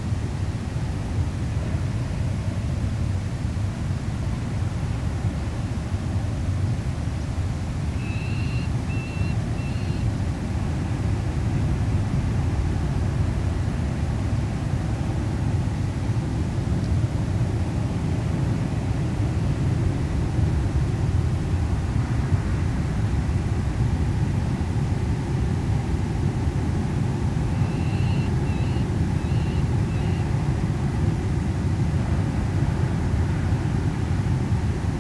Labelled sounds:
Peregrine Falcon (Falco peregrinus)
- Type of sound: flight call